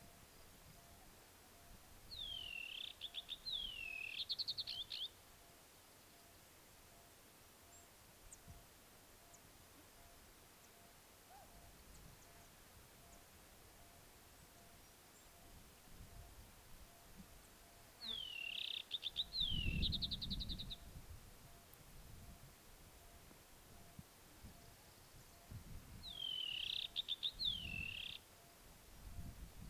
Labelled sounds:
Littoral Rock Thrush (Monticola imerina)
- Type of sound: song